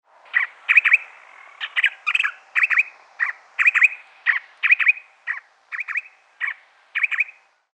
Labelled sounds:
White-rumped Tanager (Cypsnagra hirundinacea)
- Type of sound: call
- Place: Laguna Blanca, San Pedro, Paraguay
- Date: 2000-04-22